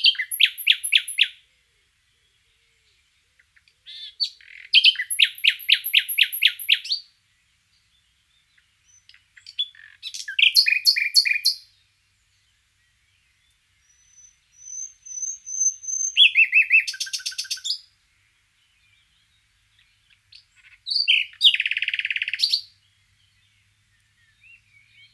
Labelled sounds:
Common Nightingale (Luscinia megarhynchos)
- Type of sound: song